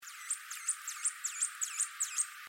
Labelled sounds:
Grey-bellied Comet (Taphrolesbia griseiventris)
- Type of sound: song
- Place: Cajamarca, Cajamarca, Peru
- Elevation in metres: 2900
- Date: 2018-09-08 10:00